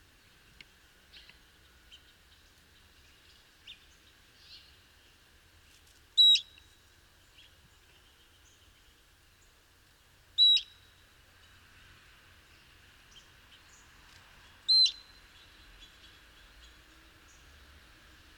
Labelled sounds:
Northern Beardless Tyrannulet (Camptostoma imberbe)
- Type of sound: call